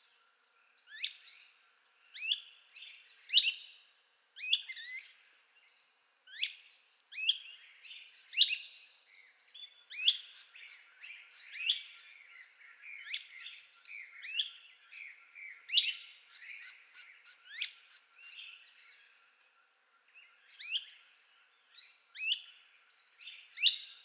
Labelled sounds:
Nutting's Flycatcher (Myiarchus nuttingi)
- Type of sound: dawn song